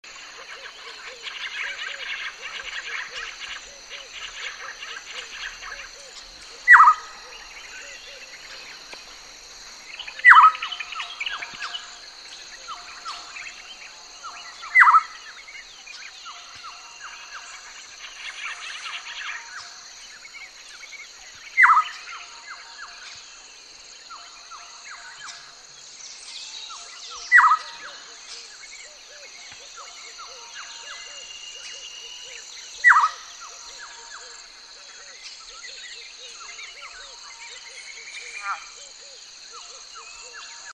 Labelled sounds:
Black-headed Gonolek (Laniarius erythrogaster)
- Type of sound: song
- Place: wetland NE of Lk Mburo NP, Uganda
- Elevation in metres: 1335
- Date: 2015-09-12 07:13